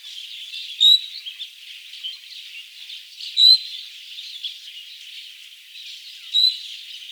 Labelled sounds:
Blossom-headed Parakeet (Psittacula roseata)
- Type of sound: call
- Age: adult
- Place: Nagaon (near Bagori), Central Assam Division, Assam, India
- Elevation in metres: 100
- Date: 2024-02-12 10:30
- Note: three calls in the recording